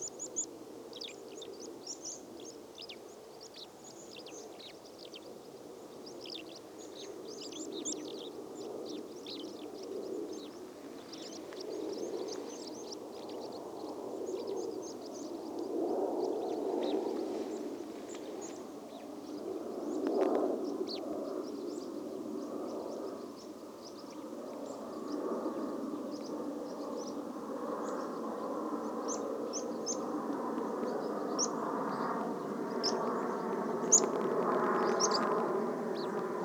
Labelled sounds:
Richard's Pipit (Anthus richardi)